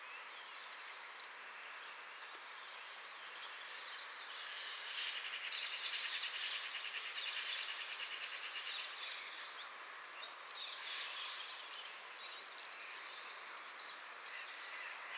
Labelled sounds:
Common Chiffchaff (Phylloscopus collybita)
- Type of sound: flight call, wing beats
- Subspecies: tristis
- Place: Herblay, Val-d'Oise, Île-de-France, France
- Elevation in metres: 20
- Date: 2019-11-24 08:30